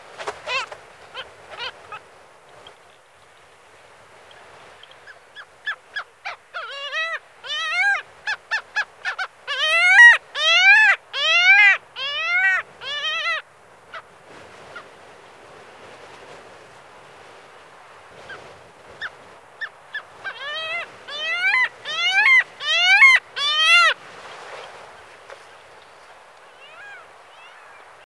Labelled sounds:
Parasitic Jaeger (Stercorarius parasiticus)